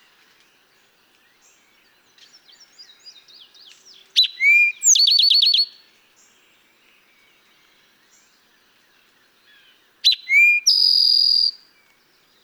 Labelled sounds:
Eastern Towhee (Pipilo erythrophthalmus)
- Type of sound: dawn song